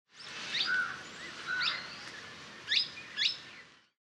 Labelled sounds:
Plum-headed Parakeet (Psittacula cyanocephala)